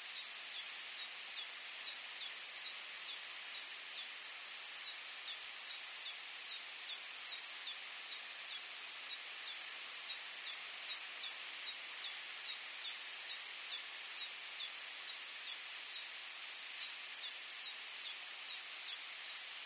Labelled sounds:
White-eared Hummingbird (Basilinna leucotis)
- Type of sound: call
- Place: Tisey-Estanzuela, Nicaragua
- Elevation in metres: 1500
- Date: 2003-10-15 08:00